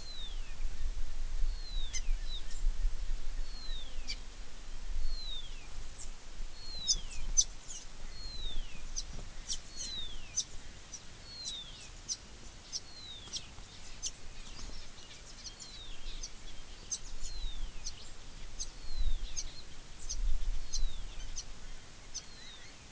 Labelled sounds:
Horsfield's Bronze Cuckoo (Chrysococcyx basalis)
- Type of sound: song